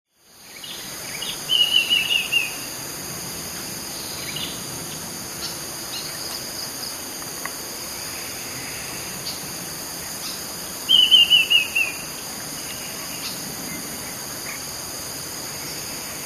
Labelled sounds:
Little Bronze Cuckoo (Chrysococcyx minutillus)
- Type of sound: song
- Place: KSNP; Kuala Selangor, Selangor, Malaysia
- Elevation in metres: 10
- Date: 2015-12-12 12:00